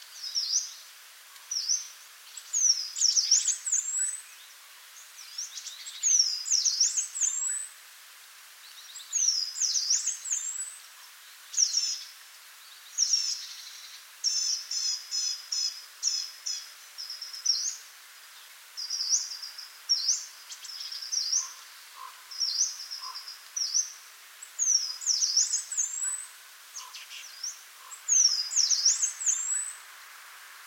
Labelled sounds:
Yellow-browed Warbler (Phylloscopus inornatus)